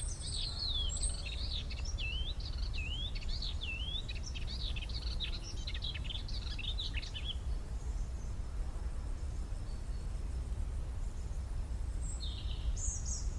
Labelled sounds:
Melodious Warbler (Hippolais polyglotta)
- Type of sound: Various songs types